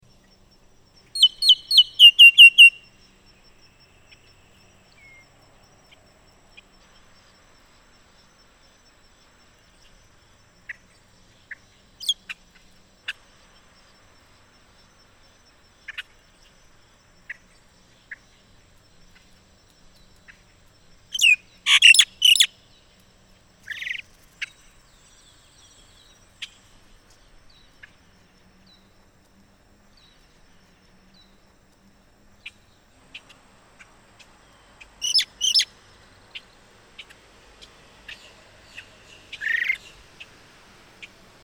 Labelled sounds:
Common Myna (Acridotheres tristis)
- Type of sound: song
- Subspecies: tristis
- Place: Kendall, Miami-Dade Co., Florida, United States
- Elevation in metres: 10
- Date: 2012-05-20 06:10
- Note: natural vocalization; song from one of a pair of birds singing from the pavement of an urban parking lot, with a few calls from the other member of the pair. These birds are part of the established south Florida population